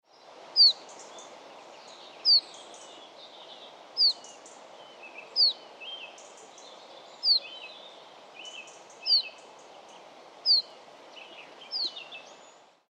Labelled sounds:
Iberian Chiffchaff (Phylloscopus ibericus)
- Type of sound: call
- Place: Sisalde, Ames, A Coruña, Galicia, Spain
- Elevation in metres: 30
- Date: 2022-03-09 19:30